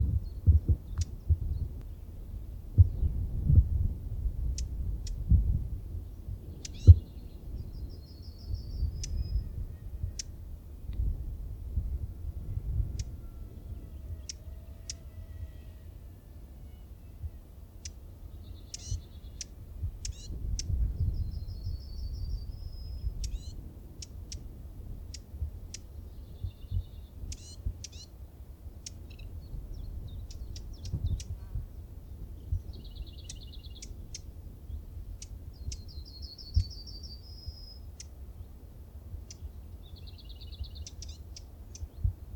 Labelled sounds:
Lesser Whitethroat (Curruca curruca)
- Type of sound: call
- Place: Wadden Sea National Park (near Rømø), Tønder Municipality, Region of Southern Denmark, Denmark
- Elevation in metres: 0
- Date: 2021-07-05 08:00